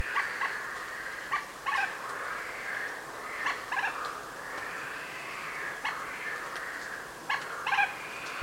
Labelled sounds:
Common Moorhen (Gallinula chloropus)
- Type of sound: flight call
- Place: Maarn, Utrechtse Heuvelrug, Utrecht, Netherlands
- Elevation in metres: 10
- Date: 2018-05-22 00:00